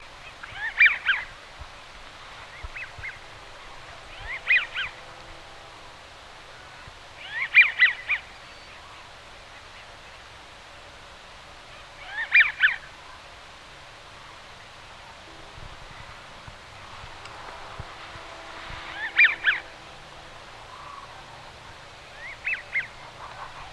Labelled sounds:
American Wigeon (Mareca americana)
- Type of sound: call
- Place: Wilcox lake area, AZ, United States
- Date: 2007-02-18 16:00
- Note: ID certainty 100%. (Archiv. tape 500 side A track 375 seq. A)